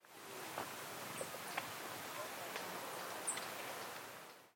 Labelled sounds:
Rock Bunting (Emberiza cia)
- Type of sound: call
- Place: Adjara, Georgia
- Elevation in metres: 2400
- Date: 2019-08-13 15:00